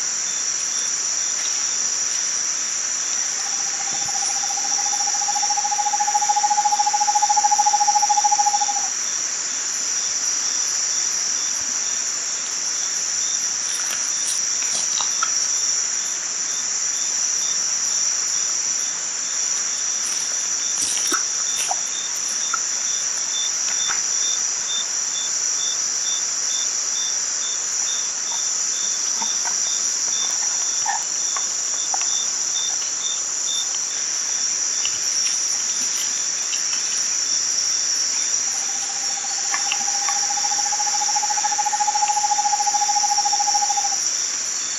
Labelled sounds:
Black-capped Screech Owl (Megascops atricapilla)
- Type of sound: song